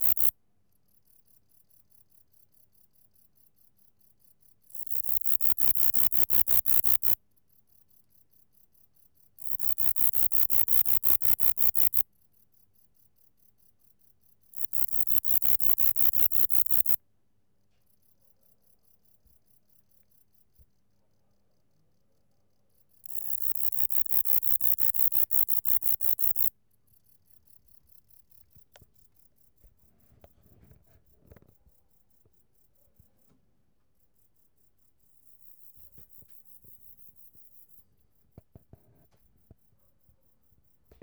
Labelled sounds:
Bicolorana bicolor
- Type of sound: calling song